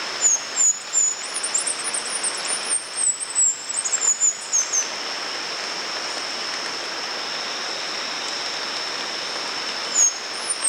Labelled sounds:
Golden-eyed Flowerpiercer (Diglossa glauca)
- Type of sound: song